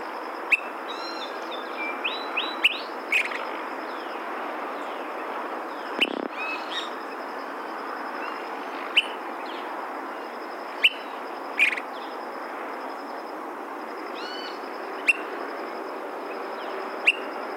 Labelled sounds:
Brown-crested Flycatcher (Myiarchus tyrannulus)